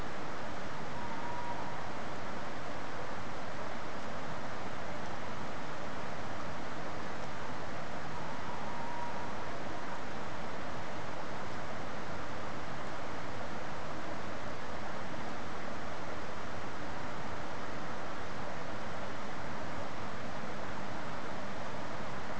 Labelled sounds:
Tawny Owl (Strix aluco)
- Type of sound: call, song
- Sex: male
- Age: adult
- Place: Sološnica, Malacky District, Bratislava Region, Slovakia
- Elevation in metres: 380
- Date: 2023-11-13 00:00
- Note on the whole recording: automatic recording in the predominantly beech forest with fragments of conifers